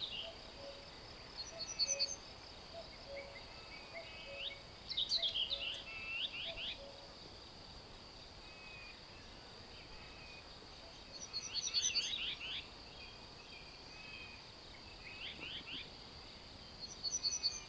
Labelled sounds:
Common Whitethroat (Curruca communis)